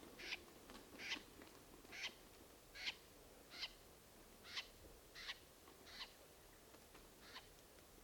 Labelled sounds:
Common Snipe (Gallinago gallinago)
- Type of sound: nocturnal flight call
- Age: adult
- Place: Ireland, Cork, County Cork
- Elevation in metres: 160
- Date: 2020-04-25 23:00